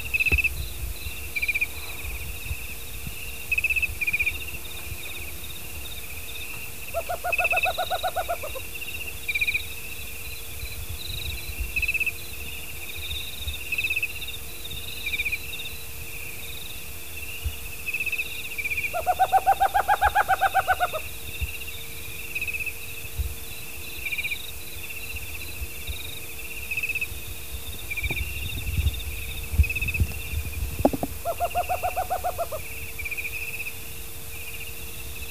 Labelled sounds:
Koepcke's Screech Owl (Megascops koepckeae)
- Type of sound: song